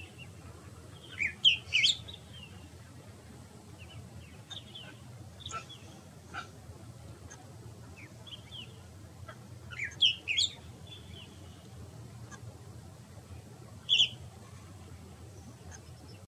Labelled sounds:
Tropical Mockingbird (Mimus gilvus)
- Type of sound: song